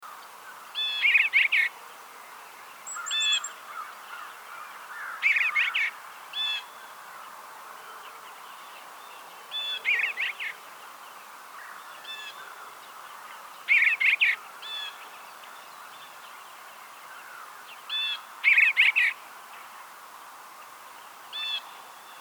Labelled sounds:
Eastern Bluebird (Sialia sialis)
- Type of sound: call
- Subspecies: sialis
- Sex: male
- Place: Cobb Lake area, Norvell Township, Jackson County, Michigan, United States
- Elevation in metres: 300
- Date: 2017-02-20 09:52